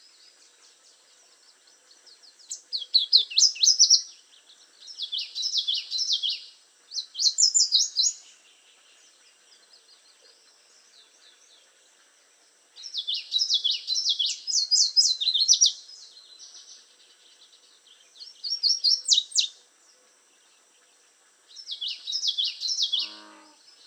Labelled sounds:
American Yellow Warbler (Setophaga aestiva)
- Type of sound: song